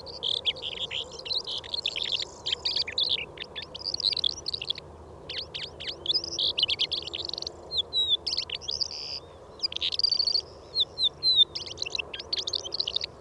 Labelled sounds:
Calandra Lark (Melanocorypha calandra)